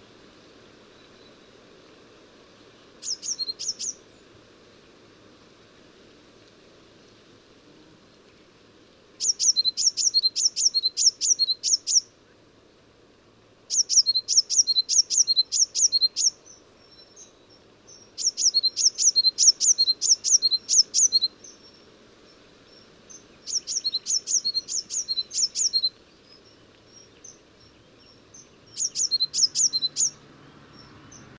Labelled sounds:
Great Tit (Parus major)